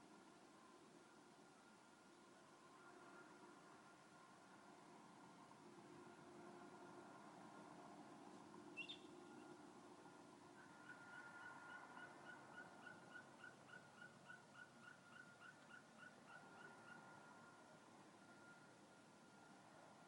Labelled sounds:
Austral Pygmy Owl (Glaucidium nana)
- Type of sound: call, song
- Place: Máfil, Valdivia Province, Los Ríos Region, Chile
- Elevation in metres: 30
- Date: 2014-06-27 03:00